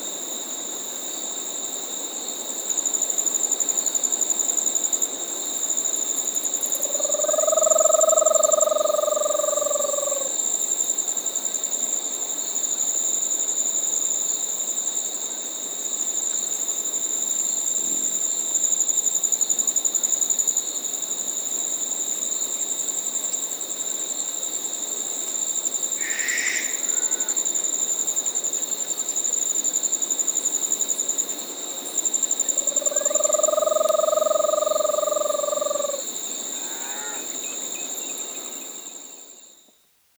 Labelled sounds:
Eastern Screech Owl (Megascops asio)
- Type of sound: song